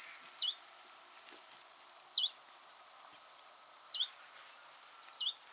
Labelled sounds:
Common Chiffchaff (Phylloscopus collybita)
- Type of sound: call, sweeoo
- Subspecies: collybita
- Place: Wilsen (near Stäbelow), Mecklenburg-Vorpommern, Germany
- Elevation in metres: 40
- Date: 2018-10-01 11:30